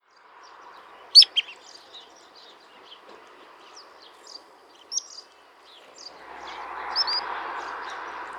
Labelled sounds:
Common Sandpiper (Actitis hypoleucos)
- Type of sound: call
- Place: Saint-Laurent-d'Aigouze, Gard, Occitanie, France
- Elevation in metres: 0
- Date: 2017-07-30 06:30